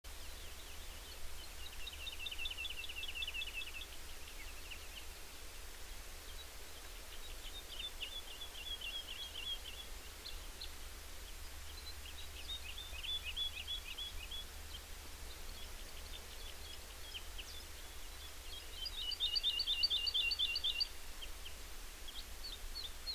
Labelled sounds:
Woodlark (Lullula arborea)
- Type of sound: song
- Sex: male
- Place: mirador de juan león, santiago pontones, jaén, andalucía, Spain
- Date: 2017-03-02